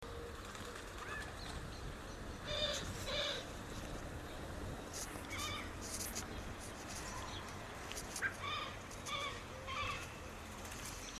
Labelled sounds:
Eurasian Collared Dove (Streptopelia decaocto)
- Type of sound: flight call
- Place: Ponta da Piedade (near Lagos), Lagos, Faro, Portugal
- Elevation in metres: 20
- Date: 2018-08-29 07:14